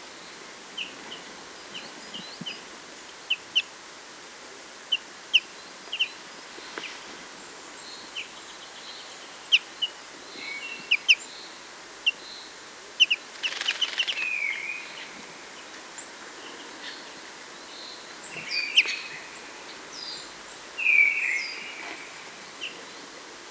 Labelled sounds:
Common Chaffinch (Fringilla coelebs)
- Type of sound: flight call